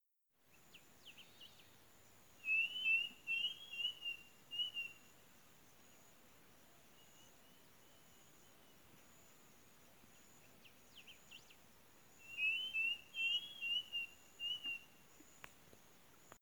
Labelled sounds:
Striped Cuckoo (Tapera naevia)
- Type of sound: song
- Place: San José de las Salinas, Córdoba, Argentina
- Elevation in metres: 190
- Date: 2017-01-19 06:30
- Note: This bird called from the spiny brush along a dirt road off of route 100 to the south of San José de las Salinas. It was just after dawn. Perhaps it is a tinamou? Este pájaro llamó desde el pincel espinoso a lo largo de un camino de tierra fuera de la ruta 100 al sur de San José de las Salinas. Fue justo después del amanecer. Tal vez es un Tinamidae?